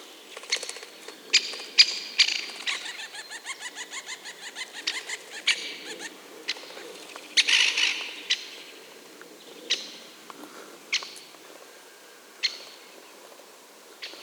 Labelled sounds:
Great Spotted Woodpecker (Dendrocopos major)
- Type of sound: alarm call, call, flight call, interaction calls
- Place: Sobibór, włodawski, lubelskie, Poland
- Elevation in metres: 170
- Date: 2019-03-17 09:00